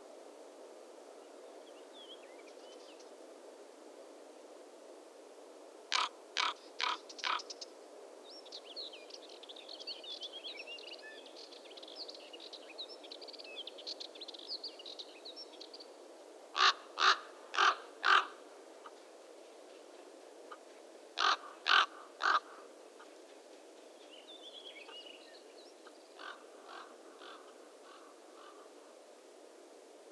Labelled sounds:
Northern Raven (Corvus corax)
- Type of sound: call